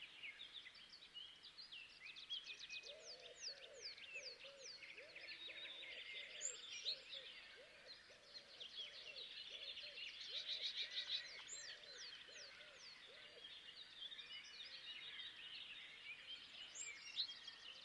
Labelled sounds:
Common Whitethroat (Curruca communis)